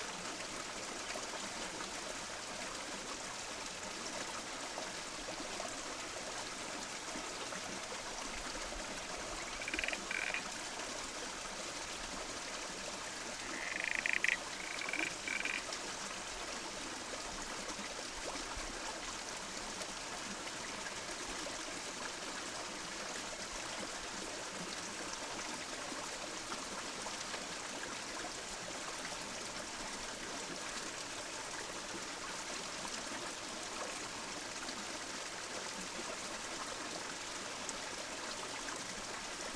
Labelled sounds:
Boana poaju
- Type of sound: advertisement call